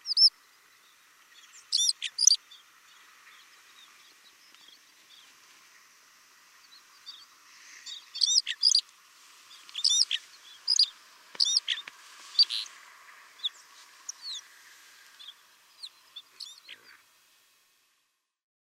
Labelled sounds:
White-rumped Snowfinch (Onychostruthus taczanowskii)